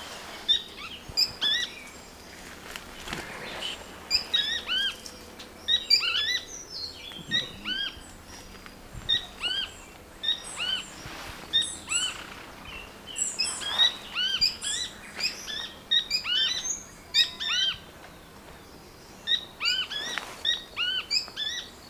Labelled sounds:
Stripe-breasted Spinetail (Synallaxis cinnamomea)
- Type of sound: call